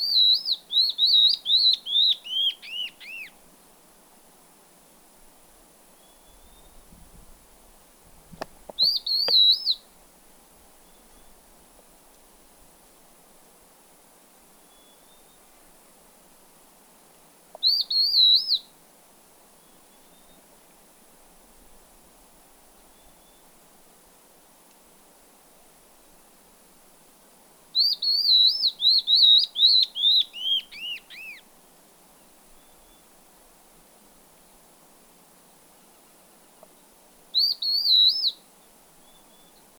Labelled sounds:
Stripe-backed Antbird (Myrmorchilus strigilatus)